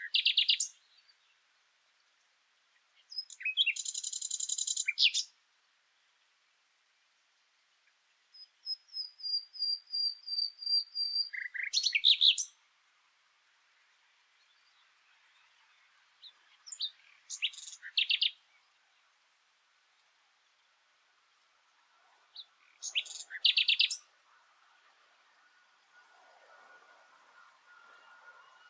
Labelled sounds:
Common Nightingale (Luscinia megarhynchos)
- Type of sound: song